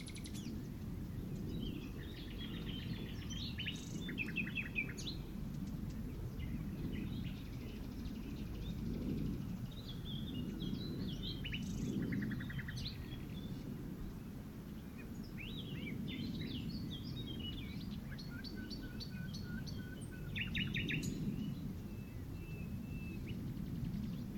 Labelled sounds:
Common Nightingale (Luscinia megarhynchos)
- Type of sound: song